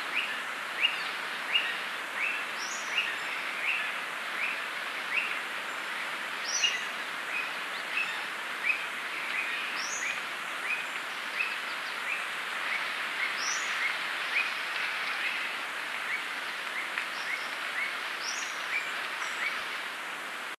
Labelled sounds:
Olivaceous Woodcreeper (Sittasomus griseicapillus)
- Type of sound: call